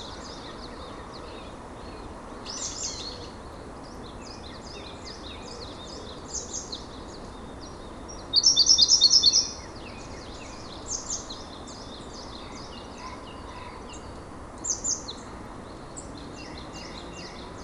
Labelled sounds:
Siberian Blue Robin (Larvivora cyane)
- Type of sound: song